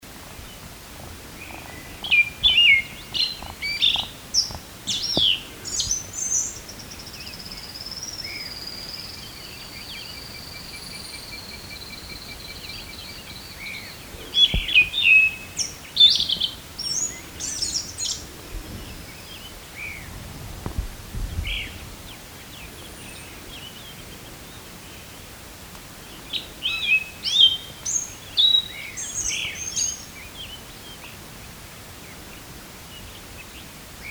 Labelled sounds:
Andean Slaty Thrush (Turdus nigriceps)
- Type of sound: song
- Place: Chuquisaca: Virquipampa Campamento, 14.2 km SE Padilla, Bolivia
- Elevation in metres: 2630
- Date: 2023-01-16 06:36